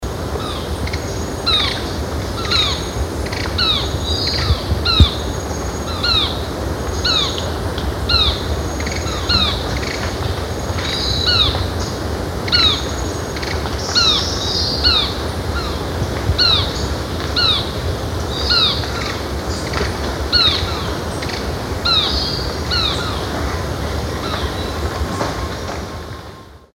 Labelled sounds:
Dusky-chested Flycatcher (Myiozetetes luteiventris)
- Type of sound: call
- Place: Morona-Santiago: e-slope Cord. de Cutucú: Uuntsuants, Ecuador
- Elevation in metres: 700
- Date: 2002-02-03 11:30